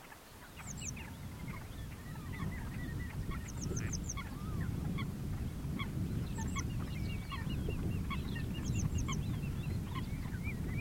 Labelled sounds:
Eastern Yellow Wagtail (Motacilla tschutschensis)